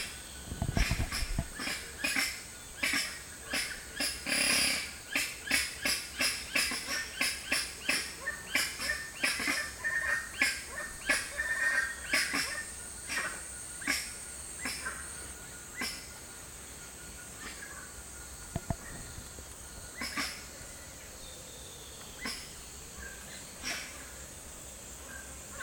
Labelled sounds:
Crested Guineafowl (Guttera pucherani)
- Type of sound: song
- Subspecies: verreauxi
- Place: Semuliki Forest NP, Uganda
- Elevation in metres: 700
- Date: 2023-07-07 15:00